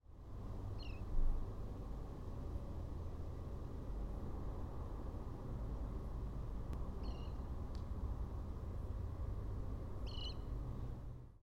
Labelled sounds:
Sandwich Tern (Thalasseus sandvicensis)
- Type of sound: nocturnal flight call
- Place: Norwich, Norfolk, England, United Kingdom
- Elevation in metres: 10
- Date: 2021-08-07 01:45